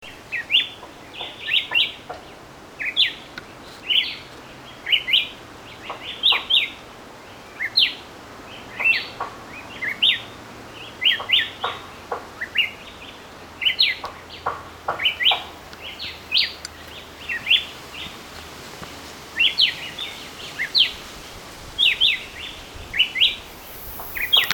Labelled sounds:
Yucatan Vireo (Vireo magister)
- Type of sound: song
- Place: Guanaja, Roland´s Garden Guesthouse, Honduras
- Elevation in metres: 70
- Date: 2018-04-14 14:30